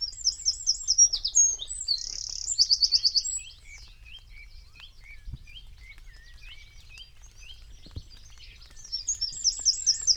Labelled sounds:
Eurasian Wren (Troglodytes troglodytes)
- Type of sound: song